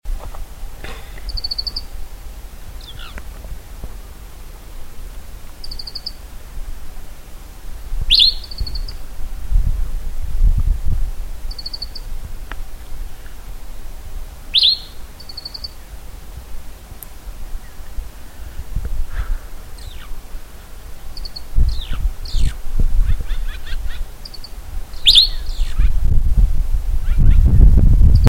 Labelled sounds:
Black Cuckooshrike (Campephaga flava)
- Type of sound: call
- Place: Graaff-Reinet, Western District, Eastern Cape, South Africa
- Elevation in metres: 900
- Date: 2016-03-28 10:00